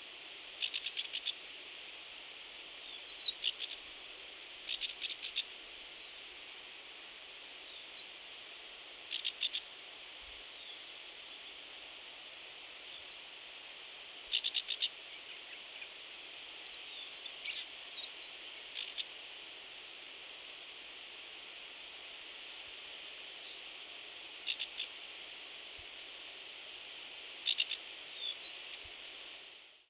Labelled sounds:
Speckled Warbler (Pyrrholaemus sagittatus)